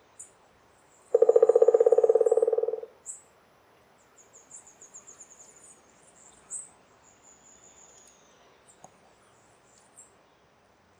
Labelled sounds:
Lineated Woodpecker (Dryocopus lineatus)
- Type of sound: drumming
- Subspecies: fuscipennis
- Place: Pichincha: Mindo 1275 m, Ecuador
- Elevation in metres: 1300
- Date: 2023-05-17 14:00
- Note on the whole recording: possibly drumming on Guadua sp